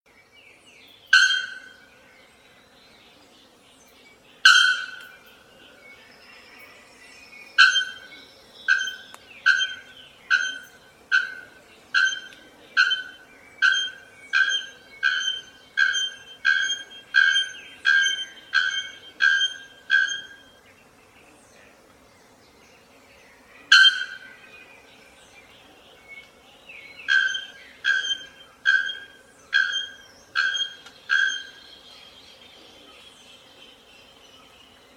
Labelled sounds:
Bare-throated Bellbird (Procnias nudicollis)
- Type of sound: song
- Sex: male
- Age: adult
- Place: Rio do Oeste, Santa Catarina, Brazil
- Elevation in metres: 550
- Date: 2019-11-09 08:30